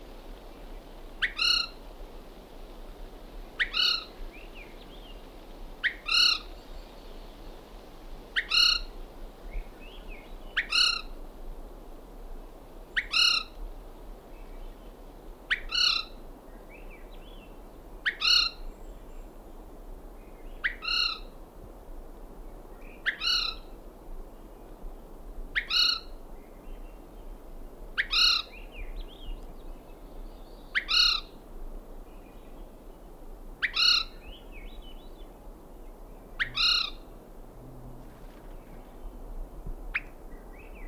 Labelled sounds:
Swainson's Thrush (Catharus ustulatus)
- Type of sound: call
- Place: Grizzly Creek, Kananaskis Trail, Alberta, Canada
- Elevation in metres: 1675
- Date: 2007-06-23 21:30
- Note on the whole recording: calls: wit-wherr...wit-wherr